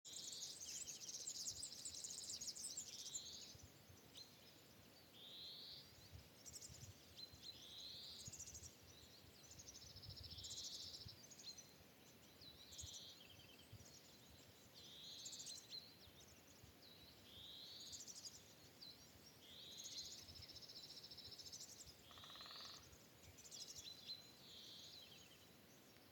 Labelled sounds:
European Serin (Serinus serinus)
- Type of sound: song
- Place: Casali del Manco, Province of Cosenza, Calabria, Italy
- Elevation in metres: 1400
- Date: 2023-03-21 17:24